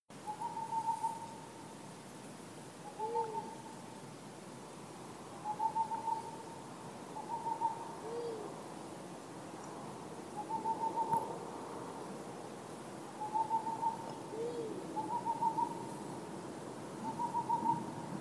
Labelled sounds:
Boreal Owl (Aegolius funereus)
- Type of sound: song
- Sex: male
- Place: Goleniowska Forest, Poland
- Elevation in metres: 30
- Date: 2021-04-03 21:30